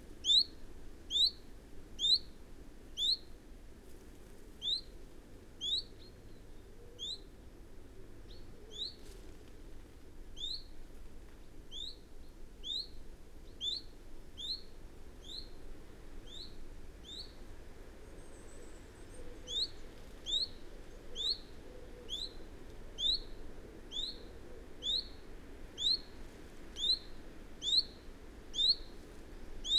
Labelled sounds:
Common Chiffchaff (Phylloscopus collybita)
- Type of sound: call